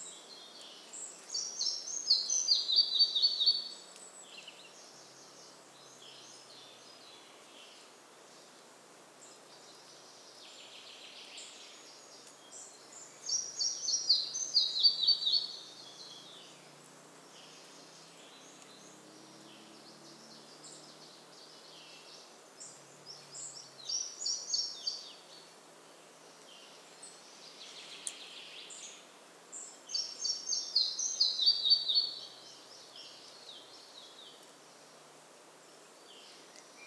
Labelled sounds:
Red-breasted Flycatcher (Ficedula parva)
- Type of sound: song